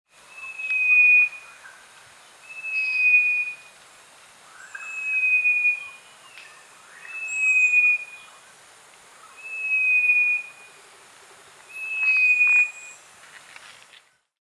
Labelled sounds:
Bougainville Monarch (Monarcha erythrostictus)
- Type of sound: call
- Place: Near Tohei, Kunua District, Autonomous Region of Bougainville, Papua New Guinea
- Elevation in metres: 275
- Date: 2019-10-20 07:30